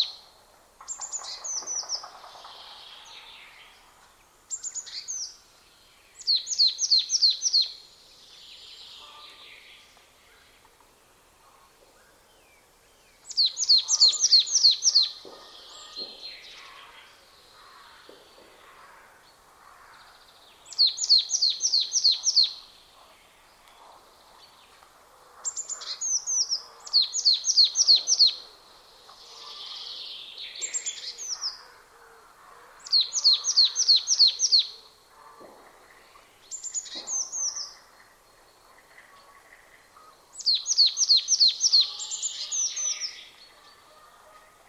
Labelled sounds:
Marsh Tit (Poecile palustris)
- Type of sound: song